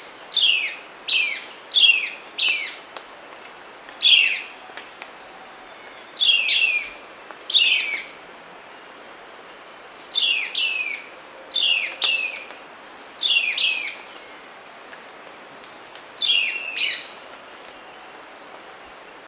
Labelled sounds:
Spotted Woodcreeper (Xiphorhynchus erythropygius)
- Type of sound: call